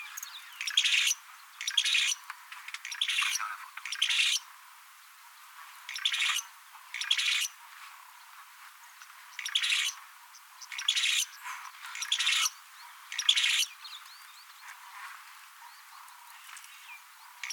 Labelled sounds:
Long-tailed Fiscal (Lanius cabanisi)
- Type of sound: song
- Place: Babati, Manyara Region, Tanzania
- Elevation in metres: 1200
- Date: 2018-06-14 12:00